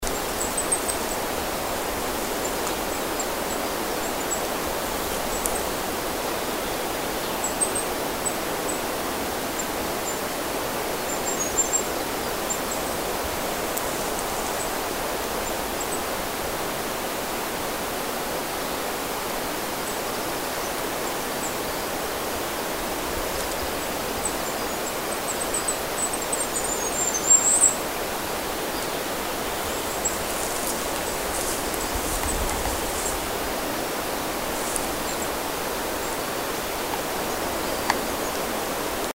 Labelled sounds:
Coal Tit (Periparus ater)
- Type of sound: call
- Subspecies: ater
- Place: Plateau de Beille, Pech, Midi-Pyrenees, France
- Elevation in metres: 1800
- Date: 2011-05-15
- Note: Two birds making quiet contact calls as they moved through pine boughs